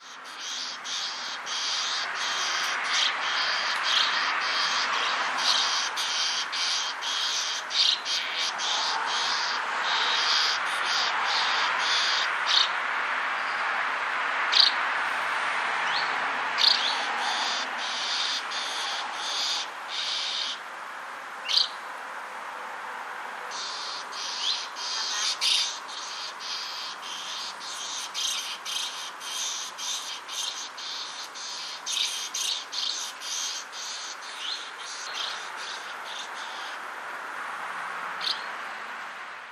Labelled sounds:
Common House Martin (Delichon urbicum)
- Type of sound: begging call
- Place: Meckenbeuren, Germany
- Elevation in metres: 420
- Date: 2013-09-14 17:30